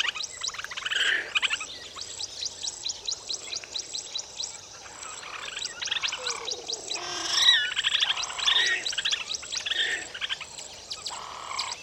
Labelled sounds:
Black Crake (Zapornia flavirostra)
- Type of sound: song